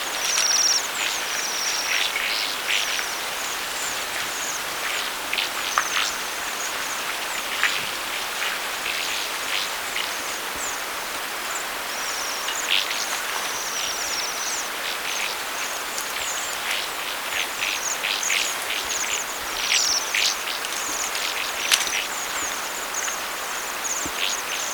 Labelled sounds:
Bohemian Waxwing (Bombycilla garrulus)
- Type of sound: call
- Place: Holterberg, Hellendoorn, Overijssel, Netherlands
- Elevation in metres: 60
- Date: 2005-04-02
- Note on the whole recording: Group of 34 birds. Two call types: the well-known high-pitched jingling call, also known from flight, and a less well-known rattling call